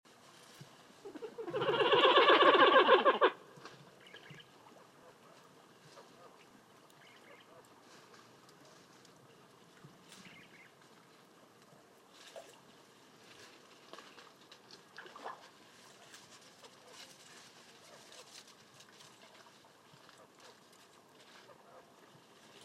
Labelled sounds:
Pied-billed Grebe (Podilymbus podiceps)
- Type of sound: call, duet, song, contact calls
- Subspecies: podiceps
- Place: San Bernardino National Wildlife Refuge, Cochise County, Arizona, United States
- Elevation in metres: 1100
- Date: 2020-01-04 11:57